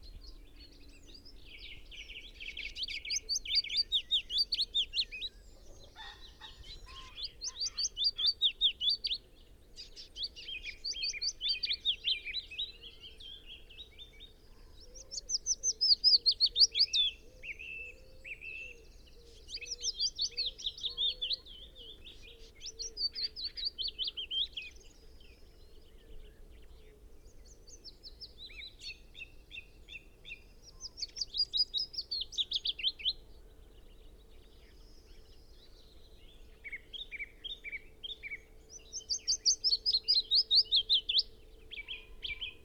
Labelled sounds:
Willow Warbler (Phylloscopus trochilus)
- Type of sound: call, song
- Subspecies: trochilus
- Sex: male
- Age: adult
- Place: Ryedale District, (near West Lutton), North Yorkshire, England, United Kingdom
- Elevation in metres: 100
- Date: 2020-04-16 07:01